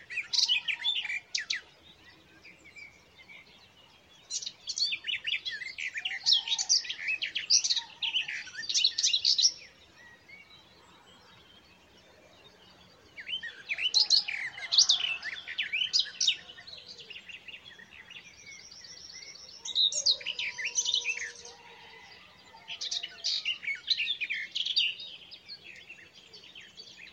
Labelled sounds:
Garden Warbler (Sylvia borin)
- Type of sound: song